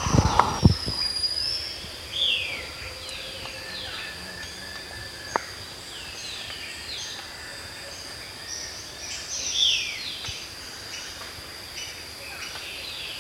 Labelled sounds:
Euler's Flycatcher (Lathrotriccus euleri)
- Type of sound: dawn song